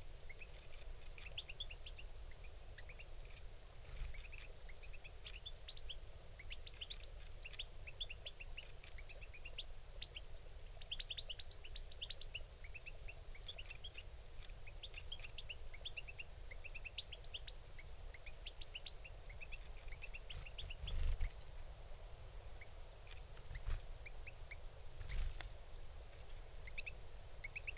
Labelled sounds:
European Goldfinch (Carduelis carduelis)